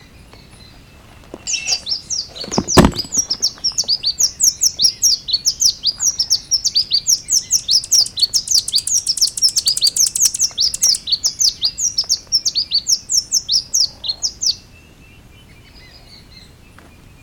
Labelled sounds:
Yellow-crowned Whitestart (Myioborus flavivertex)
- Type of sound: song
- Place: San Lorenzo road, Santa Marta mountains, Magdalena, Colombia
- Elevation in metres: 2200
- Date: 2016-04-05 09:00